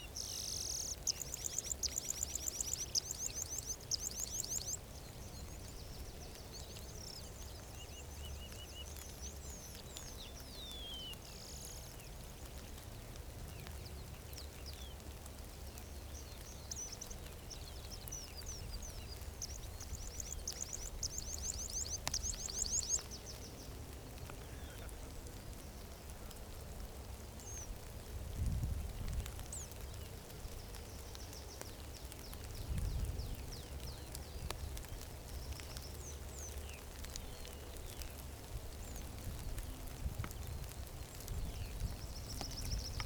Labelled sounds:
Red-throated Pipit (Anthus cervinus)